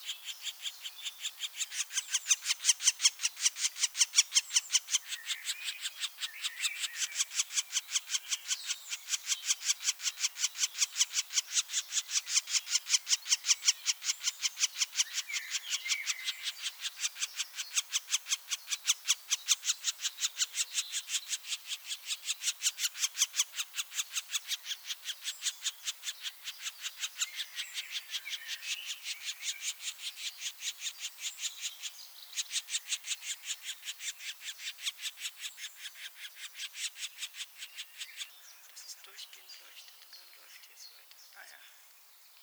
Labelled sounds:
Middle Spotted Woodpecker (Dendrocoptes medius)
- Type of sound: begging call